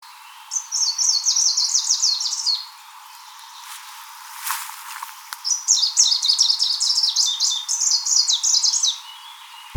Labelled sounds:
Greenish Warbler (Phylloscopus trochiloides)
- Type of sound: song
- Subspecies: viridanus
- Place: Cheboksary, gorod Cheboksary, Республика Чувашская - Чувашия, Russian Federation
- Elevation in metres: 190
- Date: 2016-05-14 08:30